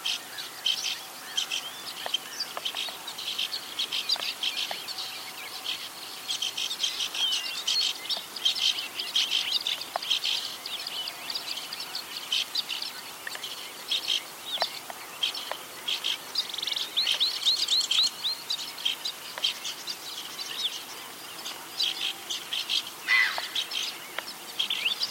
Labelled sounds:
Brown-throated Martin (Riparia paludicola)
- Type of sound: call